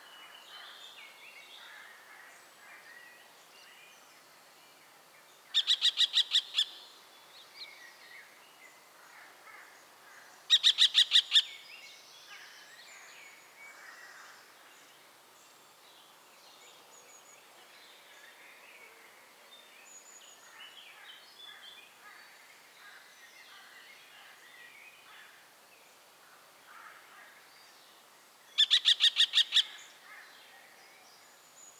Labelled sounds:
Common Kestrel (Falco tinnunculus)
- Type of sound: alarm call